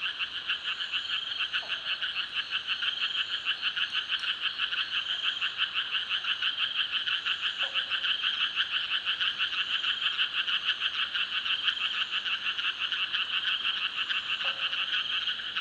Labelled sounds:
Broad-palmed Frog (Litoria latopalmata)
- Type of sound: advertisement call